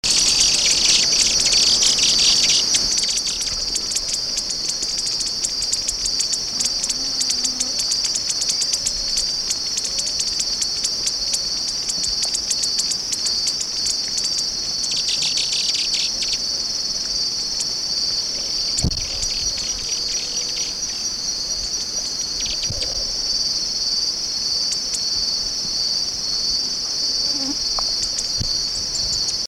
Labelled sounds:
Shrike-like Tanager (Neothraupis fasciata)
- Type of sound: call
- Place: Aguará Ñu, Canindeyú, Paraguay
- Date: 1997-07-27
- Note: A family group